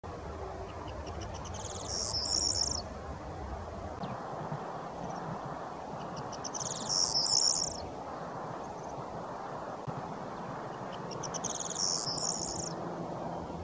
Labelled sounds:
Corn Bunting (Emberiza calandra)
- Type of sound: song
- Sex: male
- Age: adult
- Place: Vallès Oriental (near Mollet del Vallès), Barcelona, Catalunya, Spain
- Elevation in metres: 100
- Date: 2020-03-08 11:00